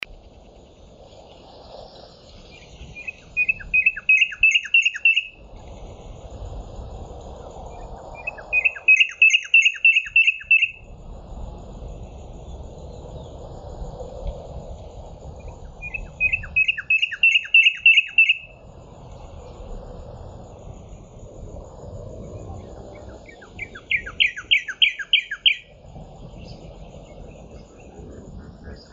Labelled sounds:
White-browed Robin-Chat (Cossypha heuglini)
- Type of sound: song
- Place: South Luangwa National Park Home, Zambia
- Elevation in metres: 510
- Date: 2004-01-08 18:00
- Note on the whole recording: Evening song